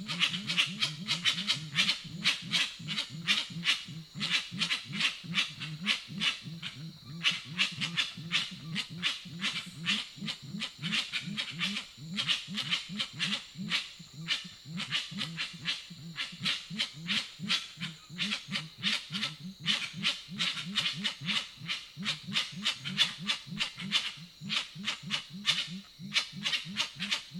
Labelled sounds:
Grey-winged Trumpeter (Psophia crepitans)